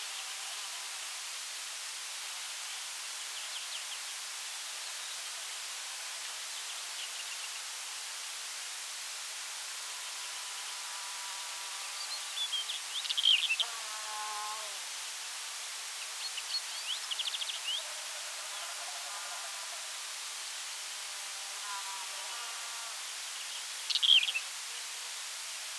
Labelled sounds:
Western Black-eared Wheatear (Oenanthe hispanica)